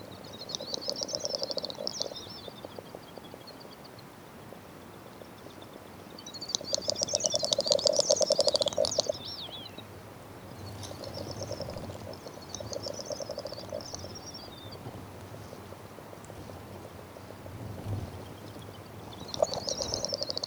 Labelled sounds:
Great Snipe (Gallinago media)
- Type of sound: song